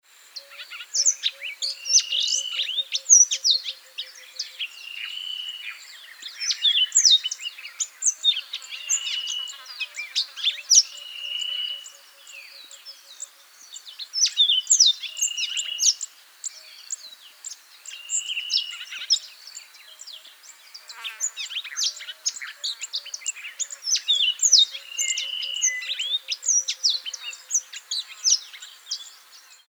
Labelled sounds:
Yellow-fronted Canary (Crithagra mozambica)
- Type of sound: song
- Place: Kasanka National Park, Zambia
- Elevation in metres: 1200
- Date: 2020-03-07